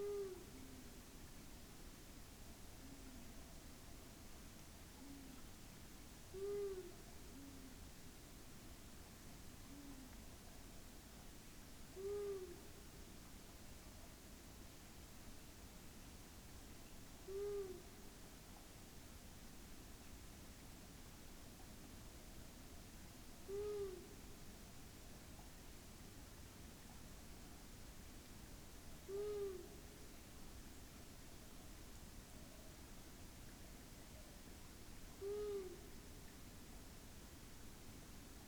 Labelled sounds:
Long-eared Owl (Asio otus)